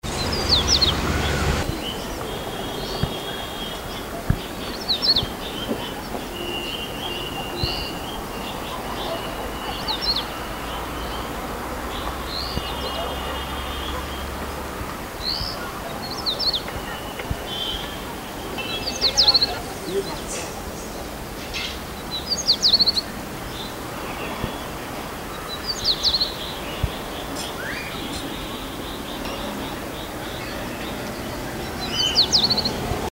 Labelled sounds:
Grey Bush Chat (Saxicola ferreus)
- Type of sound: song
- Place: Pine Crest Resort, Bhimtal, Uttarakhand, India
- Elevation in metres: 1500
- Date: 2011-03-01
- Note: Singing from an exposed perch in Bhowali